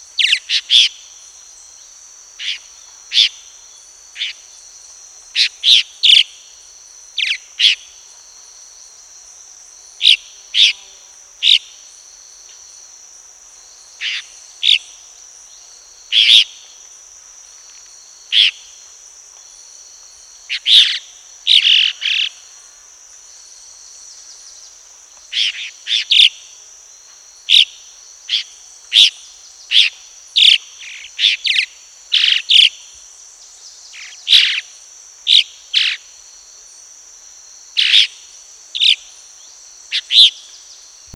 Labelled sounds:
Grey-breasted Martin (Progne chalybea)
- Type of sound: call